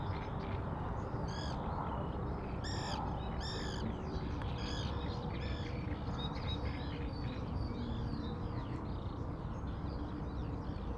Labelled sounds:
Common Tern (Sterna hirundo)
- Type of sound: call
- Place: Mykolaiv, Mykolaivs'kyi district, Lviv Oblast, Ukraine
- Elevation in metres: 280
- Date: 2023-05-16 19:30